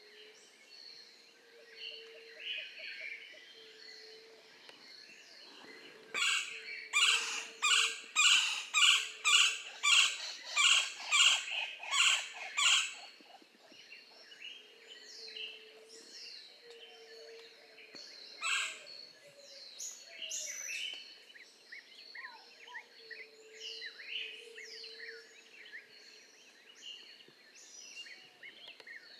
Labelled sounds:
Gila Woodpecker (Melanerpes uropygialis)
- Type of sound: call